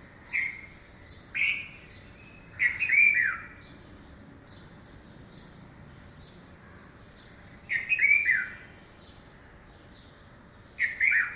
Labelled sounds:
Red-vented Bulbul (Pycnonotus cafer)
- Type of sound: song